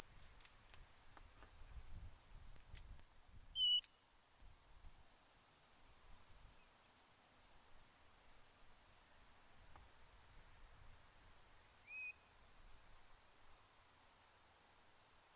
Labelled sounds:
European Golden Plover (Pluvialis apricaria)
- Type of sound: flight call
- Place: Slamannan, Falkirk, Scotland, United Kingdom
- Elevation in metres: 160
- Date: 2023-11-10 19:30
- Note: Single bird over at dusk